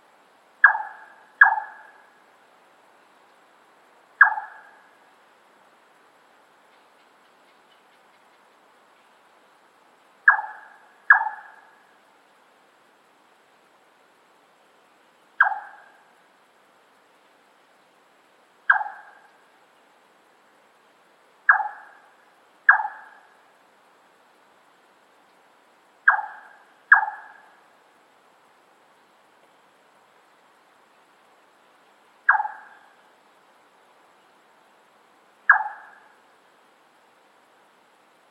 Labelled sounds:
Large-tailed Nightjar (Caprimulgus macrurus)
- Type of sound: song